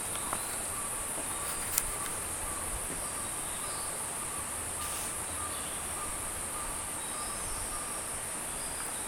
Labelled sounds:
Chestnut-bellied Partridge (Arborophila javanica)
- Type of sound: call
- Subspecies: lawuana
- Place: Cangar-Tahura Raden Soerjo, East Java, Indonesia
- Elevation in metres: 1600
- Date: 2017-09-03 06:30